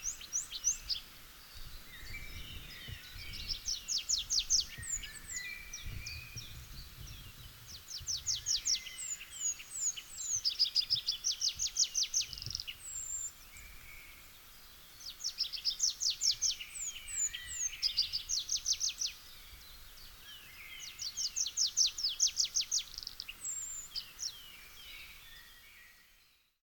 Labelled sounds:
Tree Pipit (Anthus trivialis)
- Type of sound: song